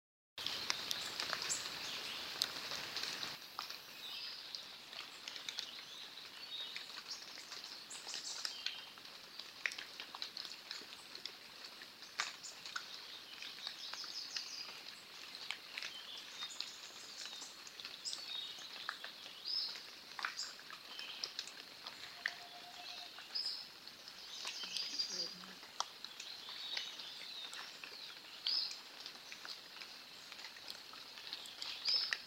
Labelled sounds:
Moustached Antpitta (Grallaria alleni)
- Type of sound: song
- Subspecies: alleni
- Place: Vereda La Linea, Apia, Risaralda, Colombia
- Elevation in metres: 2100
- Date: 2016-04-12 08:30
- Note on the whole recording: Poor-quality recording (in rain) but uploaded here to serve as documentation for a new locality record for Harold Greeney's Antpittas book